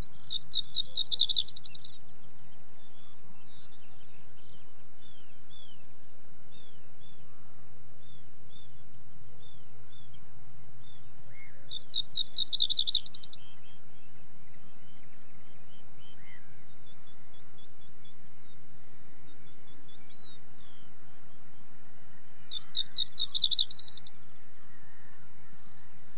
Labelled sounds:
Common Reed Bunting (Emberiza schoeniclus)
- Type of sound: song